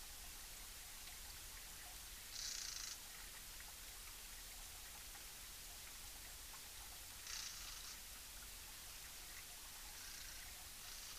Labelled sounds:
Mistle Thrush (Turdus viscivorus)